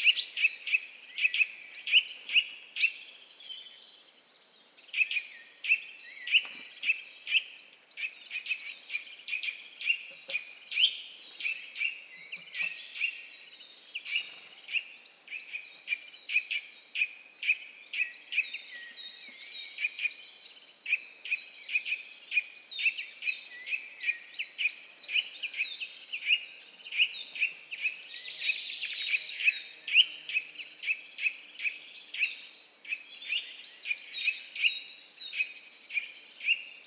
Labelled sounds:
Eurasian Nuthatch (Sitta europaea)
- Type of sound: call